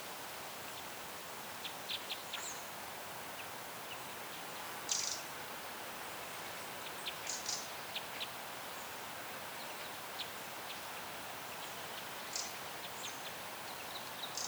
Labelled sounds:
Red Crossbill (Loxia curvirostra)